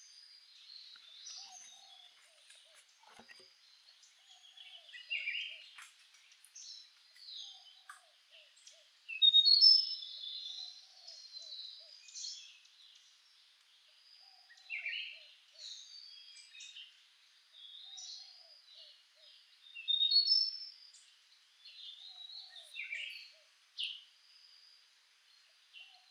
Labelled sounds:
Yellow-bellied Warbler (Abroscopus superciliaris)
- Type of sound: song